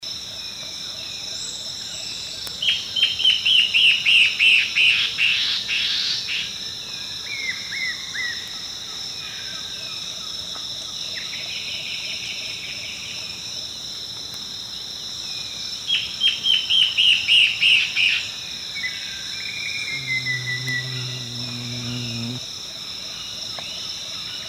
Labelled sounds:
Peruvian Warbling Antbird (Hypocnemis peruviana)
- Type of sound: song
- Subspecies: saturata
- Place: Pastaza: Churunalpi, 5 km N Canelos, Ecuador
- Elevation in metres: 600
- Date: 1996-09-13